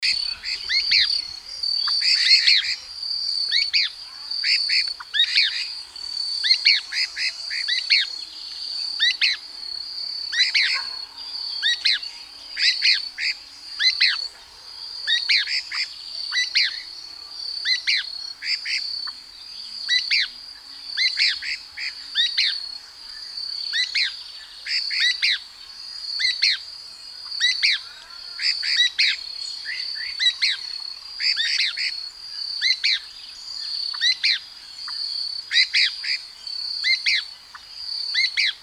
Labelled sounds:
Pale-breasted Spinetail (Synallaxis albescens)
- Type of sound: song
- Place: El Campano, above Minca, Santa Marta Mountains, Colombia
- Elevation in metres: 1300
- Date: 2019-06-01 06:43